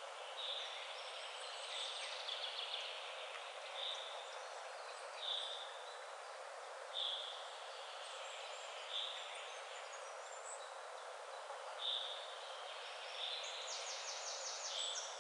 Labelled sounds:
Common Chaffinch (Fringilla coelebs)